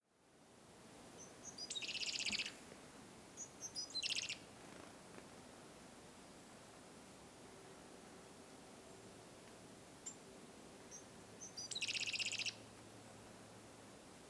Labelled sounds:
Willow Tit (Poecile montanus)
- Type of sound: call, various strange calls
- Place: Gmina Suszec, pszczyński, śląskie, Poland
- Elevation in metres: 260
- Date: 2021-02-20 10:48